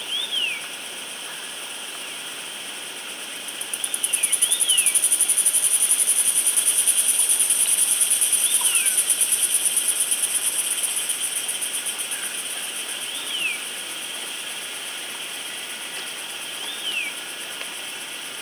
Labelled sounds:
Rusty Laughingthrush (Pterorhinus poecilorhynchus)
- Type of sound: call